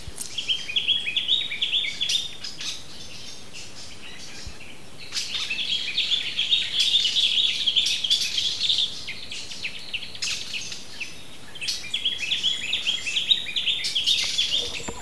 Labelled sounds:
Dark Newtonia (Newtonia amphichroa)
- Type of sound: song
- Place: Andasibe, Perinet, Toamasina, Madagascar
- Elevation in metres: 950
- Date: 2010-12-30 07:30